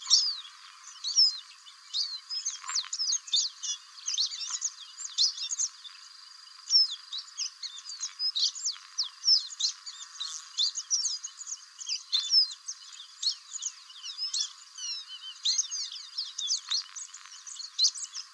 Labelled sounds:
Pearly-bellied Seedeater (Sporophila pileata)
- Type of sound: song
- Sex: male
- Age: adult
- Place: Córrego Bebedouro, Patrocínio, Minas Gerais state, Brazil
- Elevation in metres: 1000
- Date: 2022-12-03 16:00